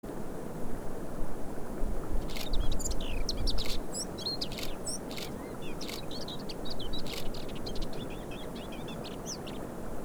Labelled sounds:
Lesser Whitethroat (Curruca curruca)
- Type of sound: song
- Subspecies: caucasica
- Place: Lerik, Ardabil Province, Azerbaijan
- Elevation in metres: 2200
- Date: 2019-04-10 09:00